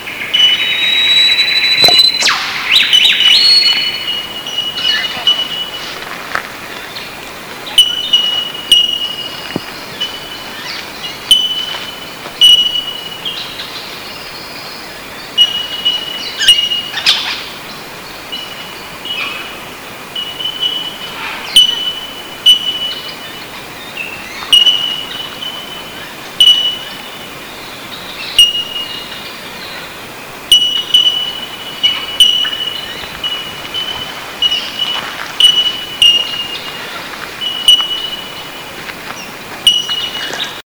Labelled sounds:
Bell Miner (Manorina melanophrys)
- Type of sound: song